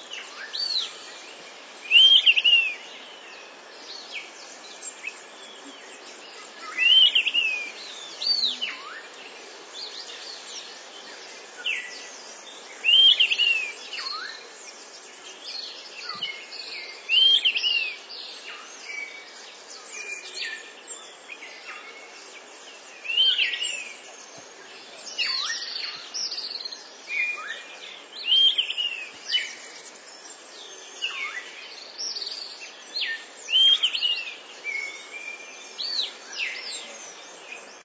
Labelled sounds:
Lesser Antillean Flycatcher (Myiarchus oberi)
- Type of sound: call